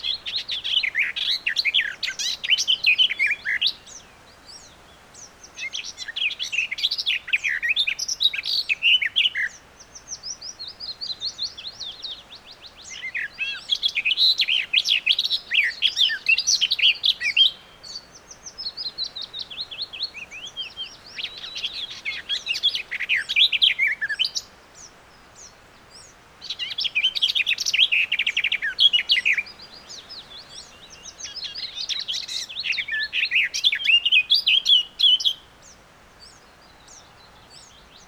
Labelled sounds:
Garden Warbler (Sylvia borin)